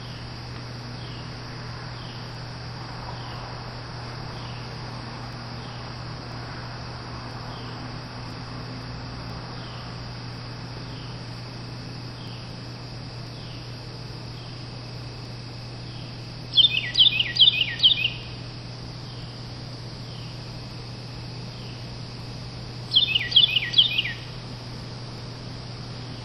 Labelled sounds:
Carolina Wren (Thryothorus ludovicianus)
- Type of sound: song